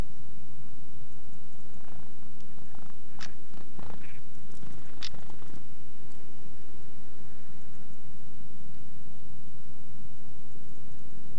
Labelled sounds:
European Stonechat (Saxicola rubicola)
- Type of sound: flight call
- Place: Carne, Wexford, County Wexford, Ireland
- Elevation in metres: 0
- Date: 2022-10-10 07:30